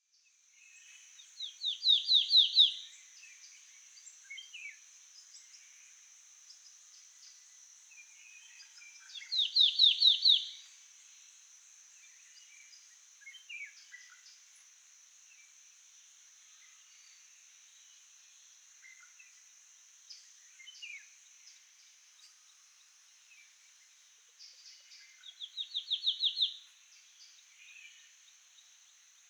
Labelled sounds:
Great Iora (Aegithina lafresnayei)
- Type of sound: song
- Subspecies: innotata
- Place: Pha Ngern valley and viewpoint, Vang Vieng, Vientiane Province, Laos
- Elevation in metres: 500
- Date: 2021-02-27 08:30